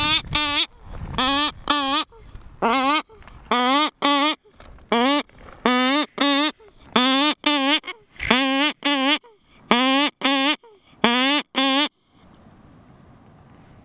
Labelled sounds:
Cory's Shearwater (Calonectris borealis)
- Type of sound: song
- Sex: male
- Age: adult
- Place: Selvagem Grande, Ilhas Selvagens, Portugal
- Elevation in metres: 100
- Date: 2016-03-25 12:55
- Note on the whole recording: Two birds in burrow, at least male, most probably also female